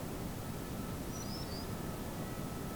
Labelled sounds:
Common Sandpiper (Actitis hypoleucos)
- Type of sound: nocturnal flight call
- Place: Montgeron (Quartier Gare), Essonne, Île-de-France, France
- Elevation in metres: 60
- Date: 2023-08-07 02:30